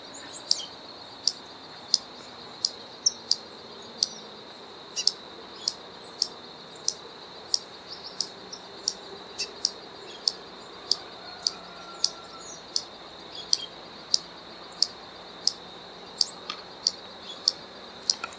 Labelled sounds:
Wedge-tailed Grass Finch (Emberizoides herbicola)
- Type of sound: call